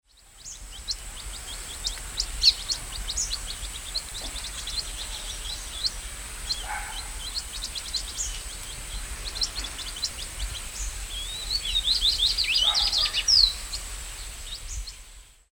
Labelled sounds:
Variable Seedeater (Sporophila corvina)
- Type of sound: calls, song
- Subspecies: ophthalmica
- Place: Esmeraldas: Playa de Oro, village and vicinity, Río Santiago, Ecuador
- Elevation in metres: 60
- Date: 1997-11-28